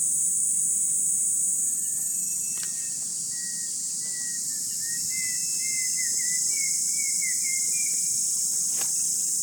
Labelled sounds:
Banded Bay Cuckoo (Cacomantis sonneratii)
- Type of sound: song
- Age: adult
- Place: Dapada, Dadra and Nagar Haveli, Dadra and Nagar Haveli and Daman and Diu, India
- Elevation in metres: 50
- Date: 2022-05-01 10:00